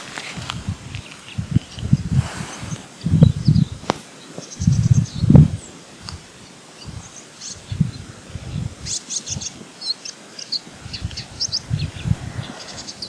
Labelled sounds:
Karoo Scrub Robin (Cercotrichas coryphoeus)
- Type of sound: song
- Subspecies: coryphoeus
- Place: Bo-Karoo, Northern Cape, South Africa
- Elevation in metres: 1300
- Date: 2014-09-19 14:15